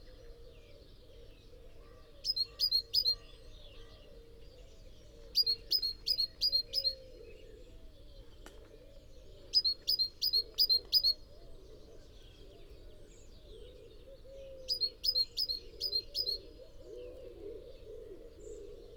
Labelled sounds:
Great Tit (Parus major)
- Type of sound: call